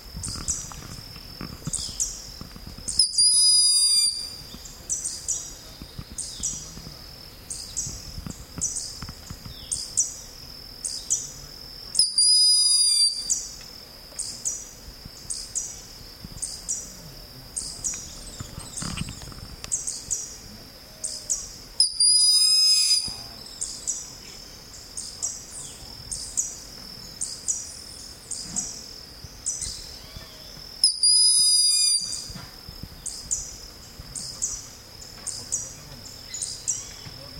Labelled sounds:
Broad-winged Hawk (Buteo platypterus)
- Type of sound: call